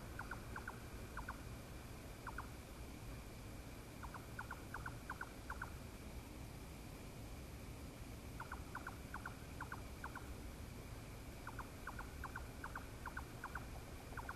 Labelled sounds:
Red-necked Nightjar (Caprimulgus ruficollis)